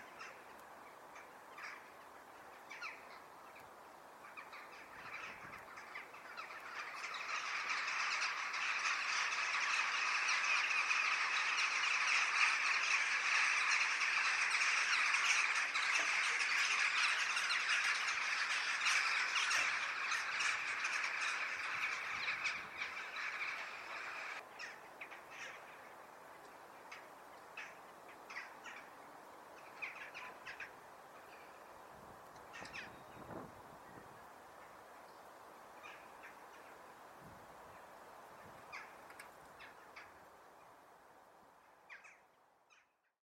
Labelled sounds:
Western Jackdaw (Coloeus monedula)